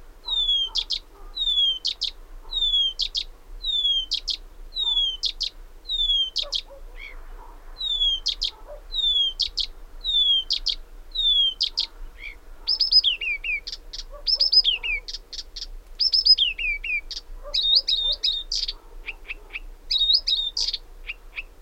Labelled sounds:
Blyth's Reed Warbler (Acrocephalus dumetorum)
- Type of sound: song